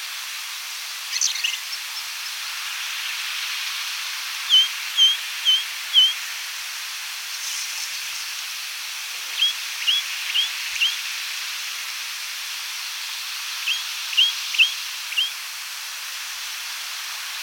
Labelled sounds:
Ring Ouzel (Turdus torquatus)
- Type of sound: song